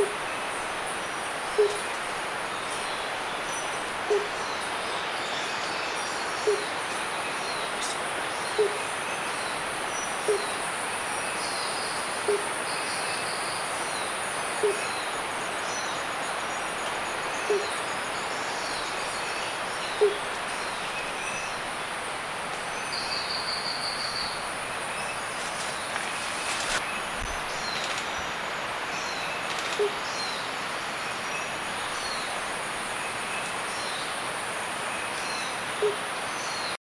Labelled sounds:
Short-legged Ground Roller (Brachypteracias leptosomus)
- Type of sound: song